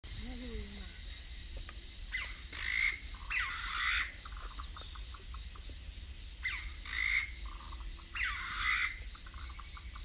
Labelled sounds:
Taiwan Bamboo Partridge (Bambusicola sonorivox)
- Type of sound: call
- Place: Yangmingshan National Park, Taiwan
- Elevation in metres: 750
- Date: 2017-07-09 10:00
- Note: The bird call was recorded while I walked on the trail from Fonggueikou to Qingtiengang in Yangmingshan National Park, Taiwan. Habitat was in a mixed woods. I could only hear the call but not be able to see the bird(s). I felt the bird very close to me, maybe just 20-50 meters away. He/She should be somewhere on trees but I could not see. The call was loud and clear. Any ideas?